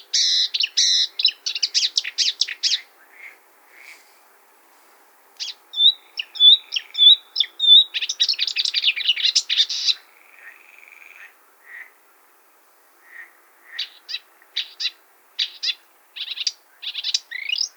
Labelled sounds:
Marsh Warbler (Acrocephalus palustris)